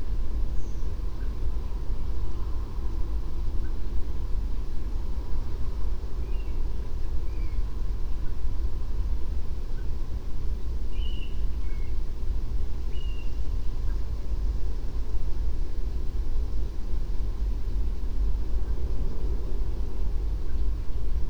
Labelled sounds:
European Golden Plover (Pluvialis apricaria)
- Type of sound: flight call
- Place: Copper Lane, Meath, County Meath, Ireland
- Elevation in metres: 90
- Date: 2022-12-14 07:00